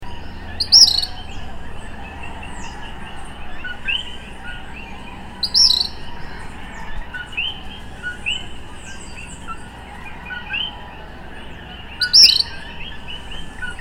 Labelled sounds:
Grey Kingbird (Tyrannus dominicensis)
- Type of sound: song
- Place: Ceiba Country Inn, Ceiba, Saco, Puerto Rico
- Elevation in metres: 150
- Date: 2014-03-07 06:38
- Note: Primary song, 3 strophes. Habitat is humid tropical forest surrounding sparse residential area in foothills